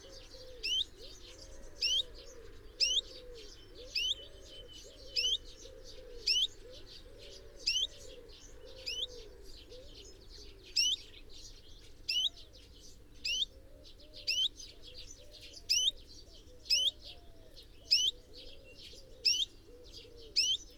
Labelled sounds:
Common Chiffchaff (Phylloscopus collybita)
- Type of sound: call
- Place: Ryedale District (near Helperthorpe), North Yorkshire, England, United Kingdom
- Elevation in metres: 80
- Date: 2017-07-07 04:50
- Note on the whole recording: Chiffchaff calls ... not filtered ... parabolic ... background noise ... recorded close to nest site